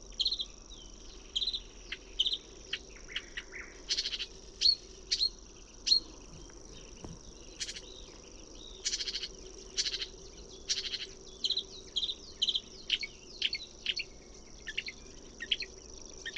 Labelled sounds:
Marsh Warbler (Acrocephalus palustris)